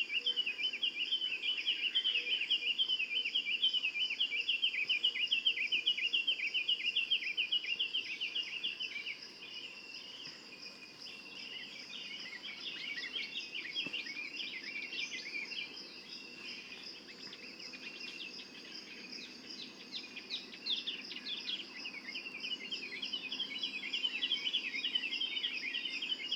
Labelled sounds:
Grey Longbill (Macrosphenus concolor)
- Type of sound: song